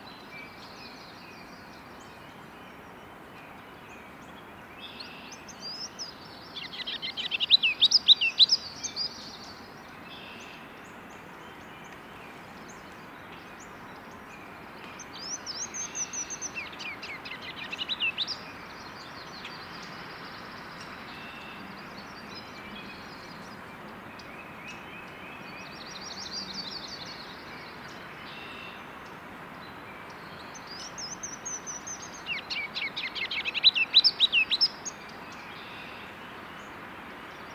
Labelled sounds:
Ruby-crowned Kinglet (Corthylio calendula)
- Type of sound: song